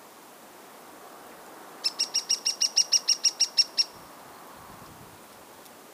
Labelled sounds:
Lesser Spotted Woodpecker (Dryobates minor)
- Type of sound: song
- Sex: male
- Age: adult
- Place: Bensafrim, Lagos, Faro, Portugal
- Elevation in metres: 160
- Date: 2020-10-13 12:00